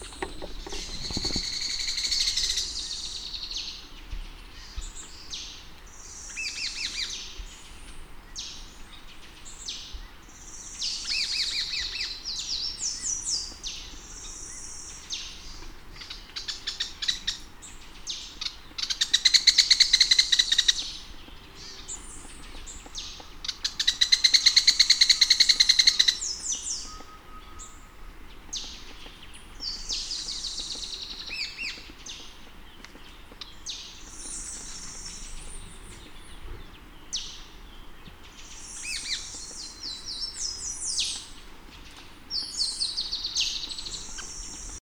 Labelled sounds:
Dusky-tailed Antbird (Drymophila malura)
- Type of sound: song